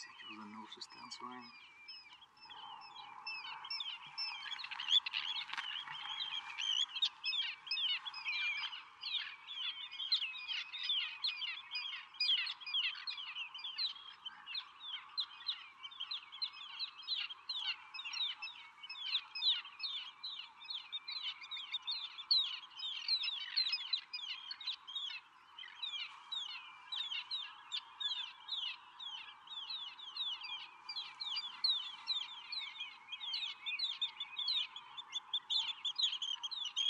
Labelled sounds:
Arctic Tern (Sterna paradisaea)
- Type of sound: call